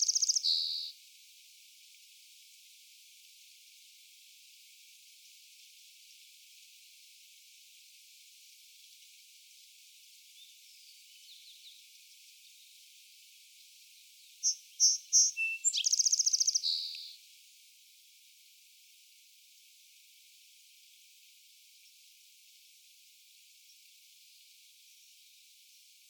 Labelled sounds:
Song Sparrow (Melospiza melodia)
- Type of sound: song